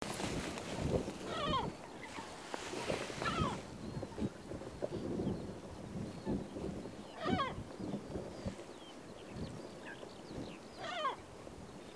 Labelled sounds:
Armenian Gull (Larus armenicus)
- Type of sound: flight call
- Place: Madatapa Lake, Georgia
- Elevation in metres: 2100
- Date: 2013-05-13 17:30